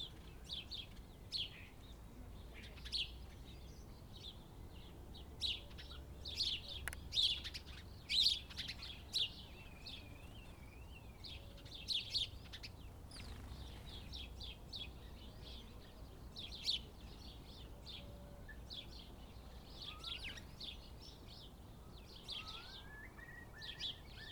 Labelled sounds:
House Sparrow (Passer domesticus)
- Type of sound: call